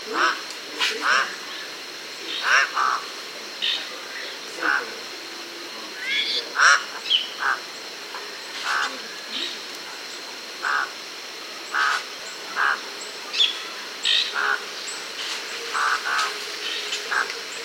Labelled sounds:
Pied Crow (Corvus albus)
- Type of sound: song
- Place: Mullers Mountain Lodge, Lushoto, Tanga Region, Tanzania
- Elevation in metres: 1600
- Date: 2018-12-16 17:00
- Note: In the garden of the lodge